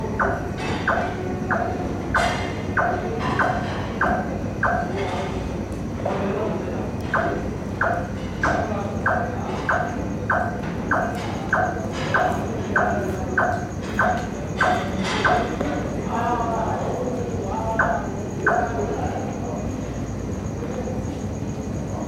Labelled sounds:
Large-tailed Nightjar (Caprimulgus macrurus)
- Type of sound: call
- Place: Dehradun, Dehradun, Uttarakhand, India
- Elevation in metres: 600
- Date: 2019-04-13 09:00
- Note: Bird calling from trees near the guest house